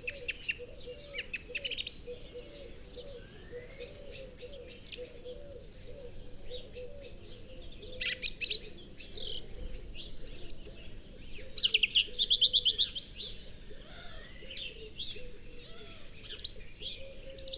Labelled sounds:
Song Thrush (Turdus philomelos)
- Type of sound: song